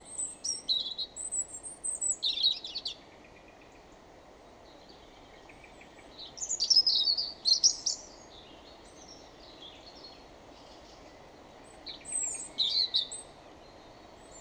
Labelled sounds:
European Robin (Erithacus rubecula)
- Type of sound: song
- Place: Baggböle, Umeå, Västerbottens län, Sweden
- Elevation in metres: 10
- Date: 2019-04-25 09:00